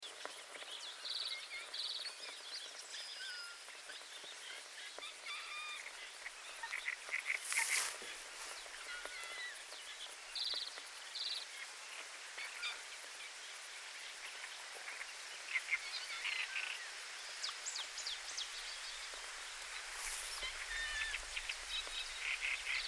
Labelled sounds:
Common Reed Bunting (Emberiza schoeniclus)
- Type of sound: song?
- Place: Gmina Płośnica, działdowski, warmińsko-mazurskie, Poland
- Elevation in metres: 150
- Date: 2018-07-07 11:30
- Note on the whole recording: In reed thickets. Call (song?) in 0:0.8, 0:10, 0:22.5, 0:29, 0:35.6, 0:40.4. Reed Bunting (E.schoeniclus)?